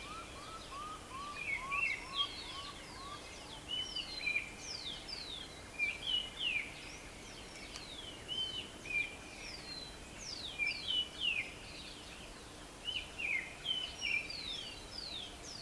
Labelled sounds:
Great Thrush (Turdus fuscater)